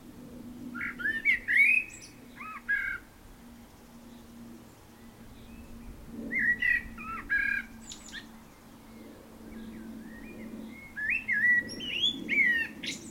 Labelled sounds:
Common Blackbird (Turdus merula)
- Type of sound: song